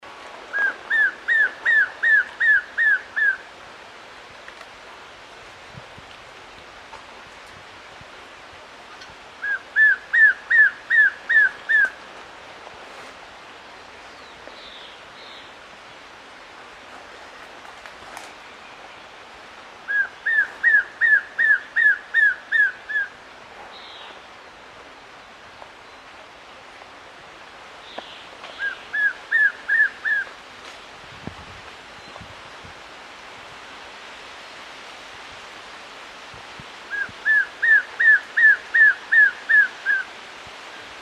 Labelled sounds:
White-bearded Antshrike (Biatas nigropectus)
- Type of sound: call
- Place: Taquaril - Petrópolis - RJ, Brazil
- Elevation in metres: 1100
- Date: 2007-10-28 13:00
- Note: playback response, Pousada Paraíso area